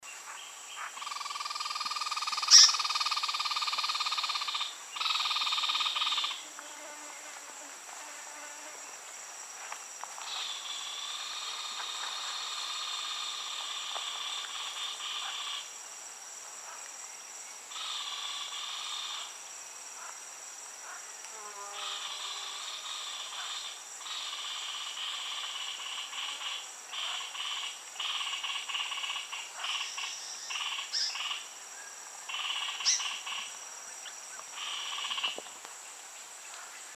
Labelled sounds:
Fischer's Greenbul (Phyllastrephus fischeri)
- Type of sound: call
- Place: Arabuko-Sokoke Forest, Kenya
- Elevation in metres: 60
- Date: 2018-12-03 08:34